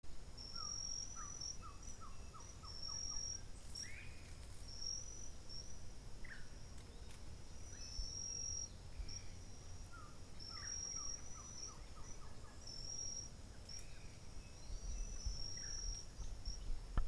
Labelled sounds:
Blackish-grey Antshrike (Thamnophilus nigrocinereus)
- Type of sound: song
- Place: La Candelaria, vereda El Guira (Tauramena, Casanare), Colombia
- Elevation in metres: 190
- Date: 2015-05-05 06:09